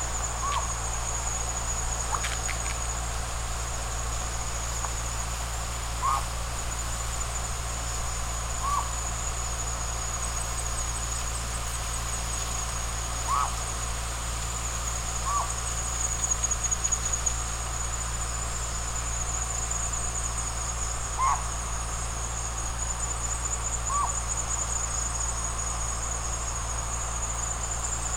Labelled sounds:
Mantanani Scops Owl (Otus mantananensis)
- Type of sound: song